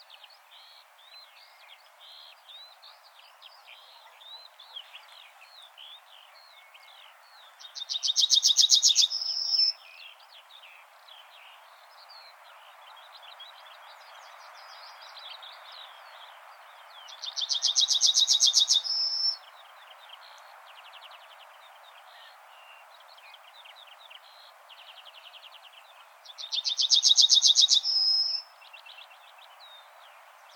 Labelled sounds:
Yellowhammer (Emberiza citrinella)
- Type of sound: song